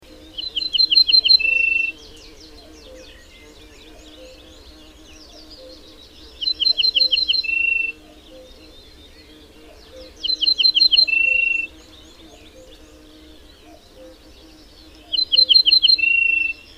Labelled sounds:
Ortolan Bunting (Emberiza hortulana)
- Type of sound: song
- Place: Kotliny, Poland
- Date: 2012-05-12 05:29
- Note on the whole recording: song of lonley male